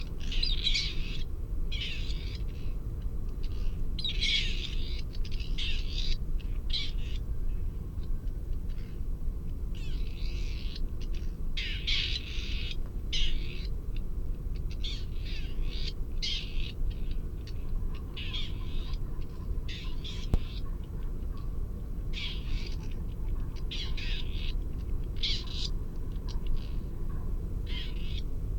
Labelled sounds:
Grey Partridge (Perdix perdix)
- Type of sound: call
- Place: Ryedale District (near Helperthorpe), North Yorkshire, England, United Kingdom
- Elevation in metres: 80
- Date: 2009-01-13
- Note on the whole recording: Grey partridge territorial calls ... not filtered ... parabolic ... recorded late afternoon ... background noise